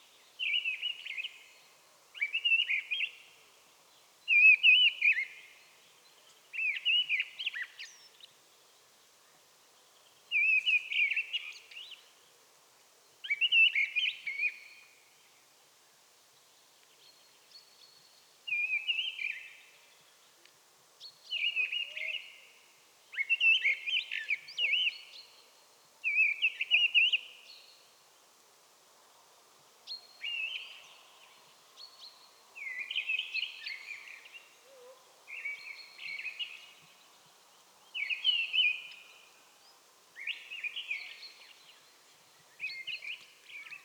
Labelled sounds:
Mistle Thrush (Turdus viscivorus)
- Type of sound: song
- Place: Viry, Jura, Bourgogne-Franche-Comté, France
- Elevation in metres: 800
- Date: 2021-02-28 15:00